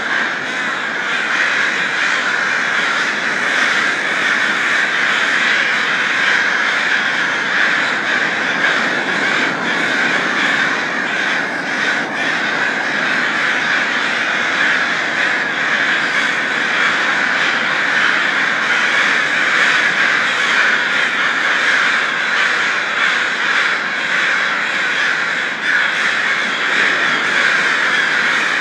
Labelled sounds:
American Crow (Corvus brachyrhynchos)
- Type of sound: call